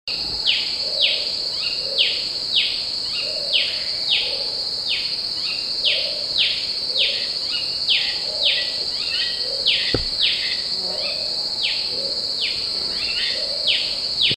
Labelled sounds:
Yellow-green Grosbeak (Caryothraustes canadensis)
- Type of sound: song
- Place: Bosque Camino A Puerto Arturo - Solano, Caqueta, Colombia
- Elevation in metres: 240
- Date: 2022-02-21 15:30